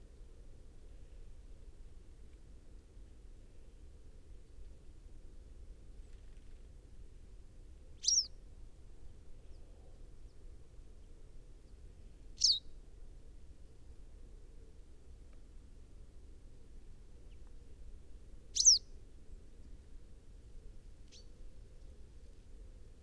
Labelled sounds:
Western Yellow Wagtail (Motacilla flava)